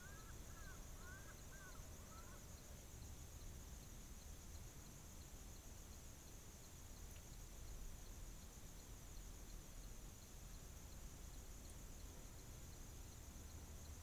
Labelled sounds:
Giant Snipe (Gallinago undulata)